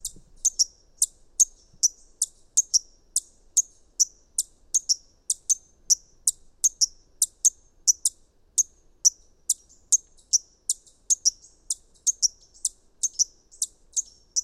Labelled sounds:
Mexican Violetear (Colibri thalassinus)
- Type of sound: song
- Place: Volcan Nieve, Jalisco, Mexico
- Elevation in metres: 3000
- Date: 2017-01-08 09:30